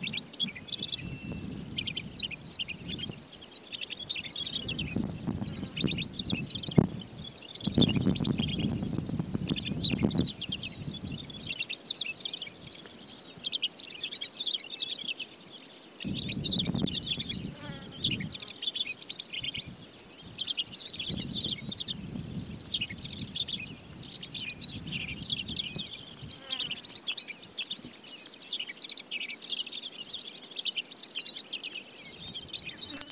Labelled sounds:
Melodious Lark (Mirafra cheniana)